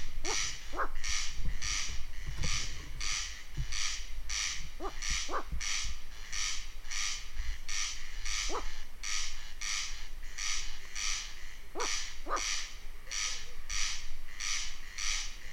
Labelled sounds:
Ural Owl (Strix uralensis)
- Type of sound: call